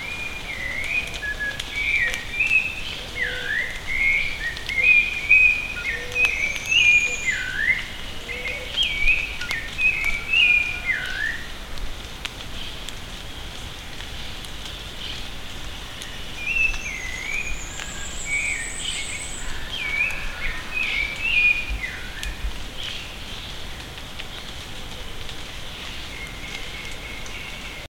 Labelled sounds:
Rufous-bellied Thrush (Turdus rufiventris)
- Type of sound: song